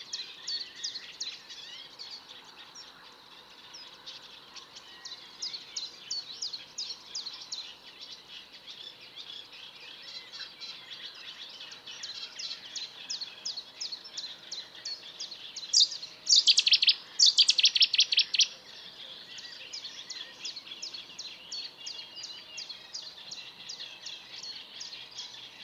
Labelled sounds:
Cetti's Warbler (Cettia cetti)
- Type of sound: song